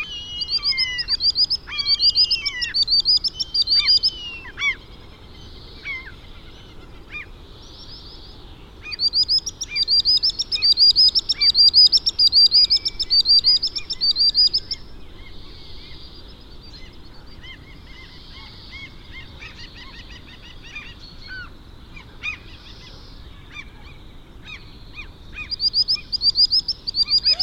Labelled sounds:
Common Sandpiper (Actitis hypoleucos)